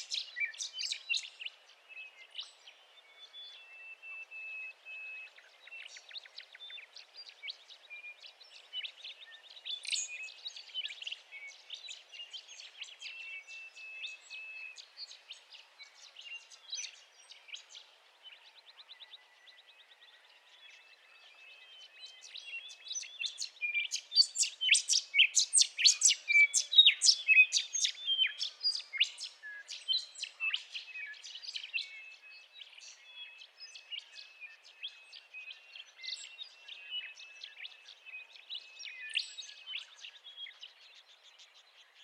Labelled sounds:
Rufous Songlark (Cincloramphus mathewsi)
- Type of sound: song